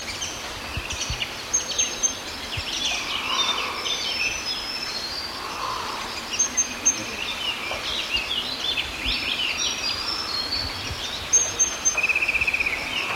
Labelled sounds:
Damar Flycatcher (Ficedula henrici)
- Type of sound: Song
- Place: Wulur, Damar Island, Southwest Maluku, Indonesia
- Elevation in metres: 300
- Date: 2001-08-18 09:00